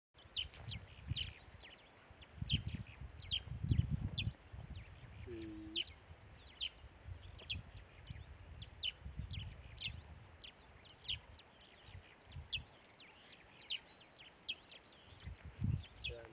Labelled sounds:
Kenya Sparrow (Passer rufocinctus)
- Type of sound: call
- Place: Nanja dam, Monduli, Arusha Region, Tanzania
- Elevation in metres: 1400
- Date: 2020-02-11 13:24